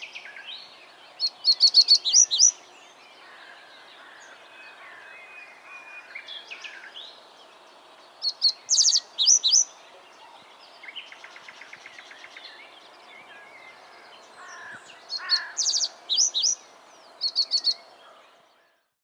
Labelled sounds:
Common Reed Bunting (Emberiza schoeniclus)
- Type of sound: song